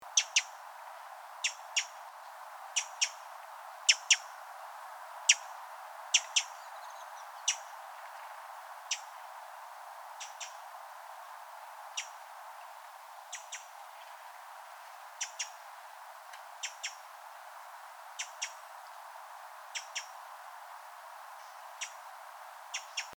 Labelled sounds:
Pacific Wren (Troglodytes pacificus)
- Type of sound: call
- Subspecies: pacificus
- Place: Patrick's Point State Park, Humboldt Co., California, United States
- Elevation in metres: 5
- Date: 2009-01-14 15:30